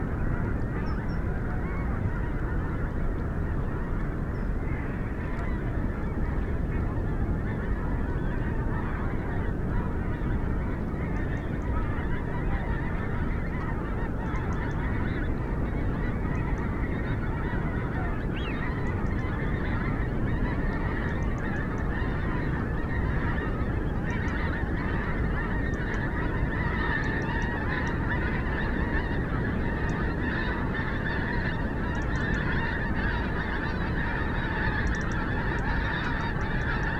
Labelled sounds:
Pink-footed Goose (Anser brachyrhynchus)
- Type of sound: call, flight call
- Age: adult
- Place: Budle Bay, Northumberland, England, United Kingdom
- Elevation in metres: 0
- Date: 2019-11-06 07:56
- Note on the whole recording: Pink-footed geese call soundscape ... not filtered ... SASS ... background noise ... roaring sea ... birds leaving roost ... taken from extended recording ... quite a bit of clangour going on